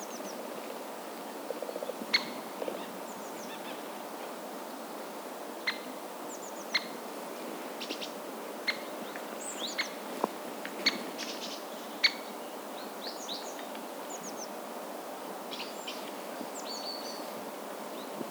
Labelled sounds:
Great Spotted Woodpecker (Dendrocopos major)
- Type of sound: call